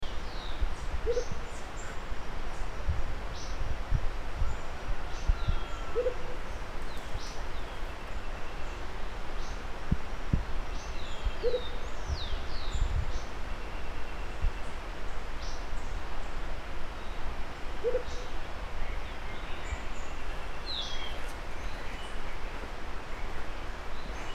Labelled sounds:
Andean Motmot (Momotus aequatorialis)
- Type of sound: song
- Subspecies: aequatorialis
- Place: Colombia Ibague, Tolima, Colombia
- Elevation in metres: 2000
- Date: 2008-02-17 10:45